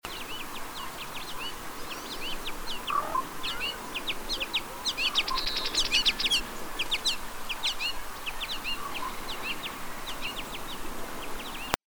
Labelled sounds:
American Goldfinch (Spinus tristis)
- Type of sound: call
- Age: nestling
- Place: Rocky Point Bird Observatory, Metchosin, Vancouver Island, BC, Canada
- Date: 2012-07-24 08:00